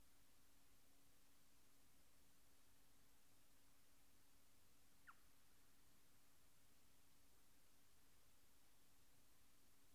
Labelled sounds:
Boreal Owl (Aegolius funereus)
- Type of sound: call
- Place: Bellefontaine, Jura, Franche-Comté, France
- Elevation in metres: 1100
- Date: 2021-09-25 04:30